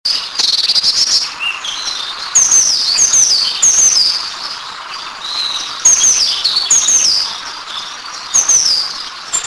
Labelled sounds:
Eurasian Blue Tit (Cyanistes caeruleus)
- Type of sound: call
- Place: St.Ives, Bingley, West Yorkshire, UK, United Kingdom
- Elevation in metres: 185
- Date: 2008-04-25